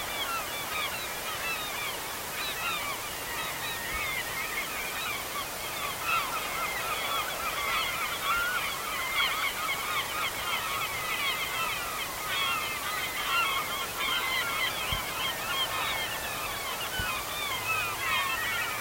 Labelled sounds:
American Herring Gull (Larus smithsonianus)
- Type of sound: call